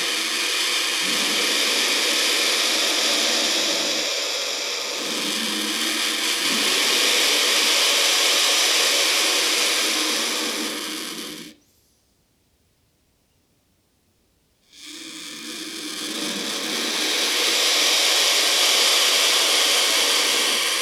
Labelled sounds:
Turkey Vulture (Cathartes aura)
- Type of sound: call